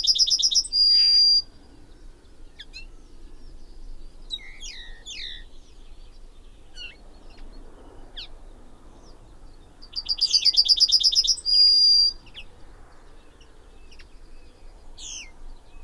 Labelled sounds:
Yellowhammer (Emberiza citrinella)
- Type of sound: song